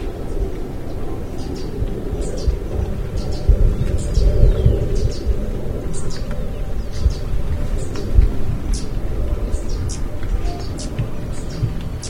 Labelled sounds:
Steely-vented Hummingbird (Saucerottia saucerottei)
- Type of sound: song